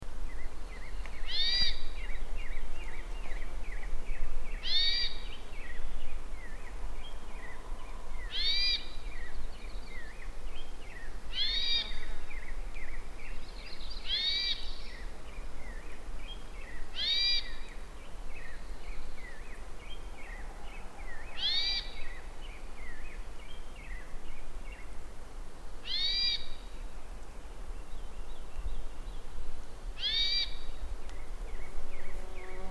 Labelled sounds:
Hermit Thrush (Catharus guttatus)
- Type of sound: call
- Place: Stoner Mesa, San Juan NF, Dolores County, Colorado, United States
- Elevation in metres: 3100
- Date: 2016-06-24 17:30
- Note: Typical upslurred calls from bird in spruce-fir woods near trailhead